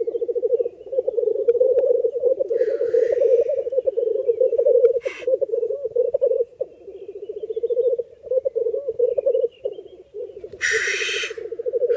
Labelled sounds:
Black Grouse (Lyrurus tetrix)
- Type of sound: song